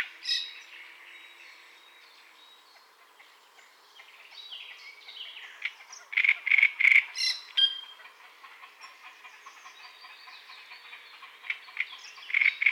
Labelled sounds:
Great Reed Warbler (Acrocephalus arundinaceus)